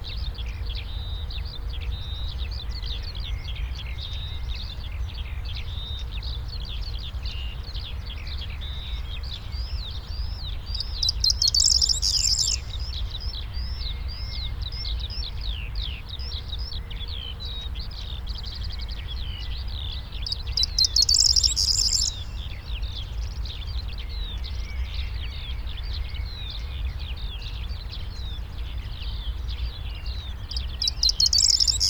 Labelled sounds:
Corn Bunting (Emberiza calandra)